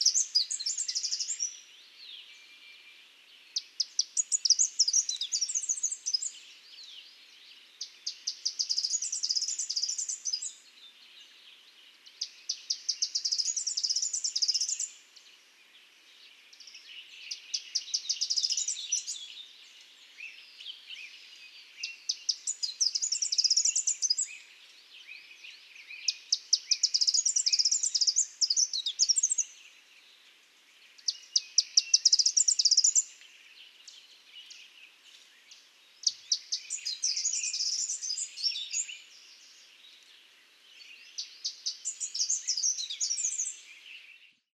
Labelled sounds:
Purple-banded Sunbird (Cinnyris bifasciatus)
- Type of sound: song